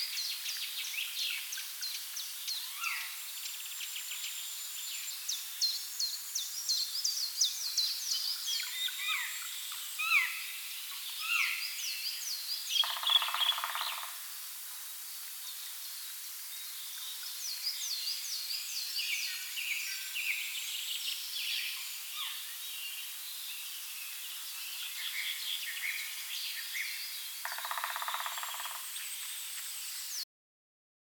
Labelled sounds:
Black Woodpecker (Dryocopus martius)